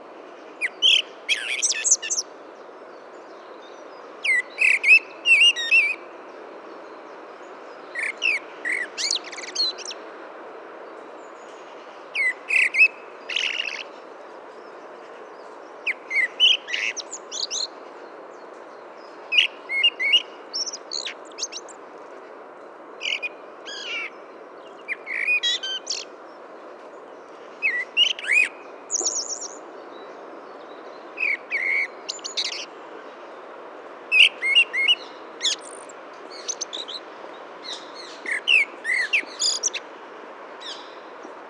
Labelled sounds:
Common Blackbird (Turdus merula)
- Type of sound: song